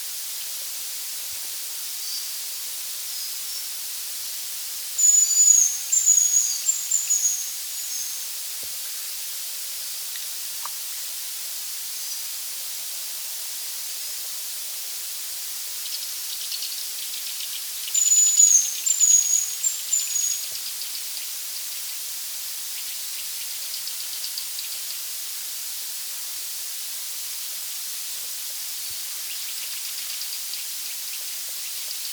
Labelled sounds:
Hazel Grouse (Tetrastes bonasia)
- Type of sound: song